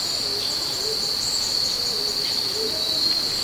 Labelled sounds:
Black-naped Fruit Dove (Ptilinopus melanospilus)
- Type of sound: call
- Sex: male
- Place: Mt Merapi, Java, Indonesia
- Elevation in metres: 1900
- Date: 2015-04-04 11:00